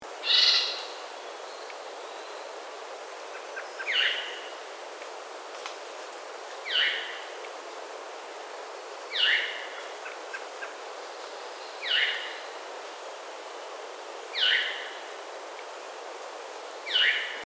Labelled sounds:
Veery (Catharus fuscescens)
- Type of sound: call
- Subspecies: fuscescens
- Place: Cummington, Hampshire Co., Massachusetts, United States
- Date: 2008-06-21 14:00
- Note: one alarm call followed by more typical calls